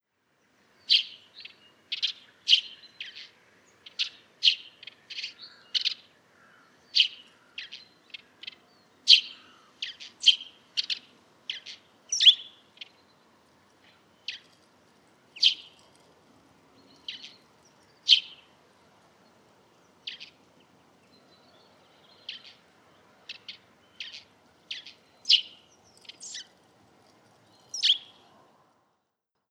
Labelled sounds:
Eurasian Tree Sparrow (Passer montanus)
- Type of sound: call, song
- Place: Umeå stad, Västerbottens län, Sweden
- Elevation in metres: 10
- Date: 2022-04-15 09:00